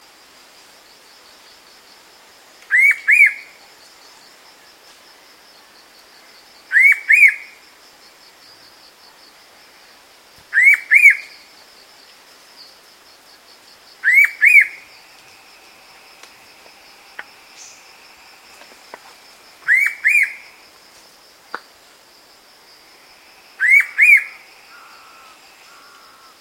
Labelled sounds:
Ornate Pitta (Pitta concinna)
- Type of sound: song
- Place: Mount Wasbila, Pantar Island, Indonesia
- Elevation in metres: 200
- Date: 2009-12-10 08:00